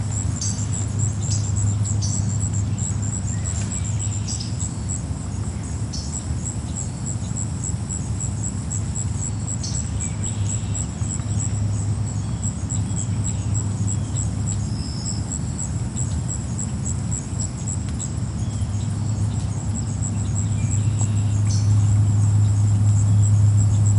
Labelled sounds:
Northern Waterthrush (Parkesia noveboracensis)
- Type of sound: call
- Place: 12 (near Bossier City), Bossier Parish, Louisiana, United States
- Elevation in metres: 50
- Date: 2015-11-06 13:42